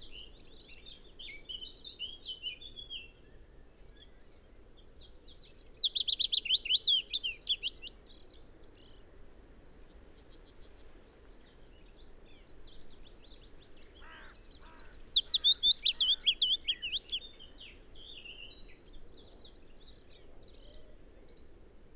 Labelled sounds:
Willow Warbler (Phylloscopus trochilus)
- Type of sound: song